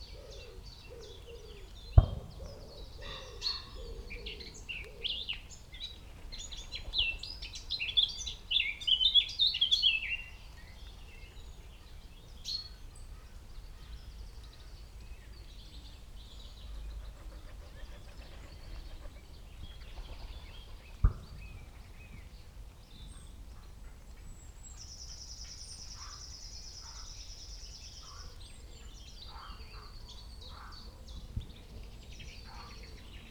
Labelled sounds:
Eurasian Blackcap (Sylvia atricapilla)
- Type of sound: song